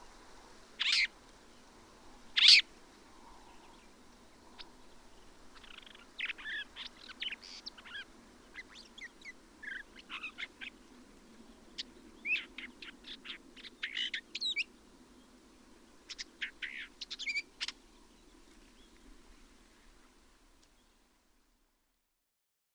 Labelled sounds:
Lesser Grey Shrike (Lanius minor)
- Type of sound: song and call